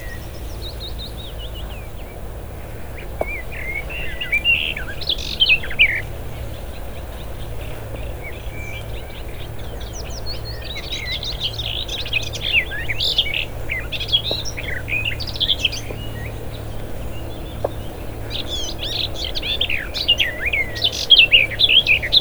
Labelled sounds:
Garden Warbler (Sylvia borin)
- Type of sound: song